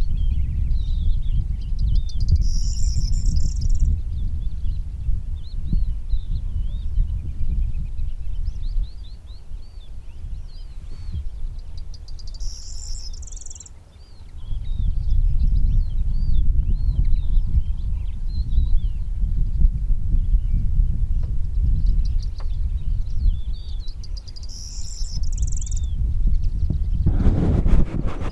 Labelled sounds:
Corn Bunting (Emberiza calandra)
- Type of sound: song